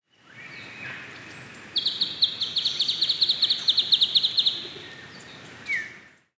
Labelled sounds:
New Holland Honeyeater (Phylidonyris novaehollandiae)
- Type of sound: call
- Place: Mummel Gulf National Park, New South Wales, Australia
- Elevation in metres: 1200
- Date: 2020-06-25 11:00